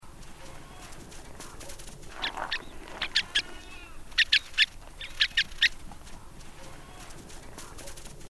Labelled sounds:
Grey-crowned Rosy Finch (Leucosticte tephrocotis)
- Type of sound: call
- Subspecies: littoralis
- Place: Nealey Road, Okanogan Co., Washington, United States
- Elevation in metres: 2100
- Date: 2011-12-18 15:45